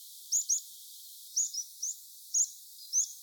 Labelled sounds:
European Rock Pipit (Anthus petrosus)
- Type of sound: flight call
- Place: Ardoughter West, Kerry, County Kerry, Ireland
- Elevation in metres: 10
- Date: 2022-09-14 12:00
- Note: Several Anthus petrosus seen and photographed on site at time of recording